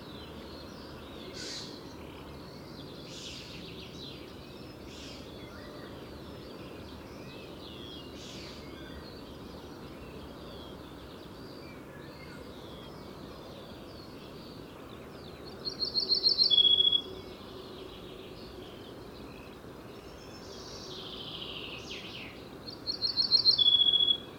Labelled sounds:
Ortolan Bunting (Emberiza hortulana)
- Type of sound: song